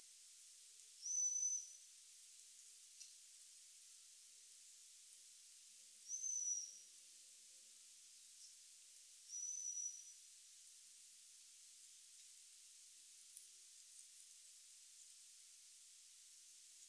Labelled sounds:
Eurasian Pygmy Owl (Glaucidium passerinum)
- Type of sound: begging call
- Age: juvenile
- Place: Stolowe Mts. NP, Kudowa-Zdrój, kłodzki, Województwo dolnośląskie, Poland
- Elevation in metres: 750
- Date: 2022-06-25 21:55